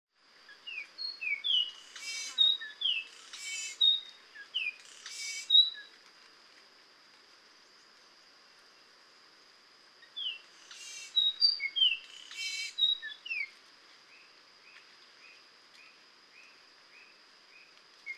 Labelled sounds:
Dark-backed Weaver (Ploceus bicolor)
- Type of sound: song
- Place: Kalwelwa area, Mwinilunga, North-Western province, Zambia
- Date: 2019-09-20 11:30